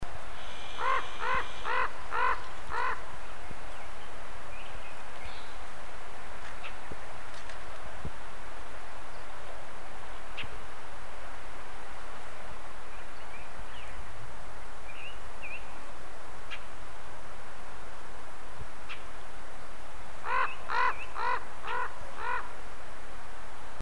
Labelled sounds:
Northern Raven (Corvus corax)
- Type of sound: flight call
- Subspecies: clarionensis
- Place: Rio El Aguajo, near San Antonio de la Sierra, Baja Sur, Mexico
- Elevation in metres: 700
- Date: 2007-03-19 15:20
- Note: interval shortened; GPS 23° 39.032’ 109° 55.405’